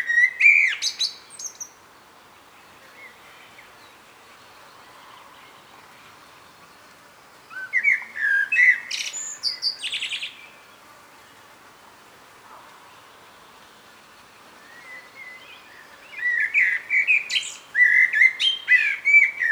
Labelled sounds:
Common Blackbird (Turdus merula)
- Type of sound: song